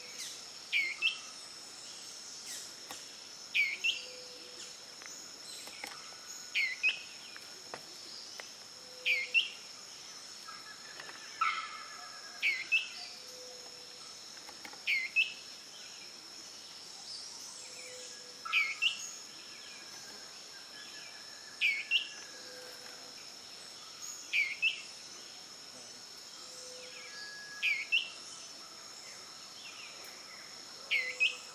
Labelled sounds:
Dwarf Tyrant-Manakin (Tyranneutes stolzmanni)
- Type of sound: song
- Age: adult
- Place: Porto Franco, Maranhão Ecopousada Brasil, Brazil
- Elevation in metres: 280
- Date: 2022-12-02 6:11
- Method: in the hand